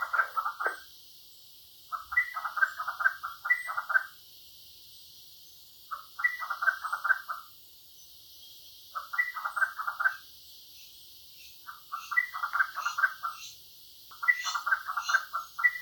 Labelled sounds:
Song Wren (Cyphorhinus phaeocephalus)
- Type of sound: call, duet, song
- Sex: female, male
- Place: San Carlos, Provincia de Alajuela, Costa Rica
- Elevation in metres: 550
- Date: 2021-09-12 11:00